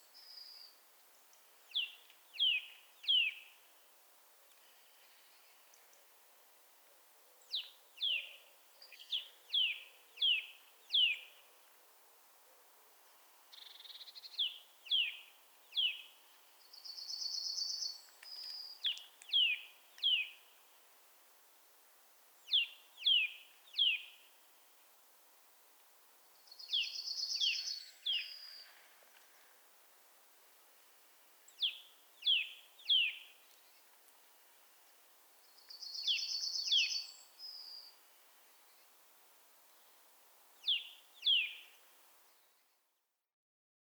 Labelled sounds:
Eurasian Nuthatch (Sitta europaea)
- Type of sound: call